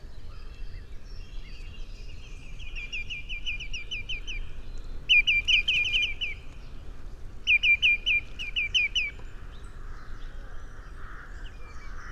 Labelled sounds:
Common Greenshank (Tringa nebularia)
- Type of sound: flight call
- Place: Ireland (near Cobh), Cork, County Cork, Ireland
- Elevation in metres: 30
- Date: 2021-02-21 15:00